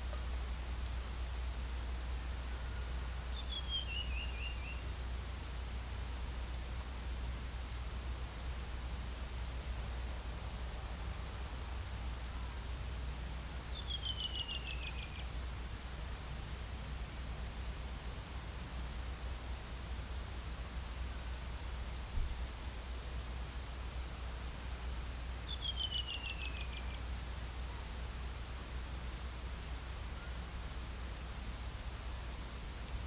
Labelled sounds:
Redwing (Turdus iliacus)